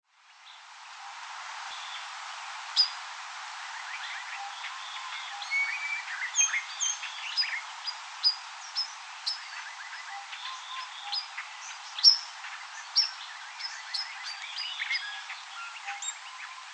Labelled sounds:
Sharpe's Starling (Poeoptera sharpii)
- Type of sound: call, song
- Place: Gwassi Hills, Kenya
- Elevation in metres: 2080
- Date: 2015-10-30 06:30
- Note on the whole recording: Song and calls from birds that roosted each night in a large isolated Prunus in second growth next to camp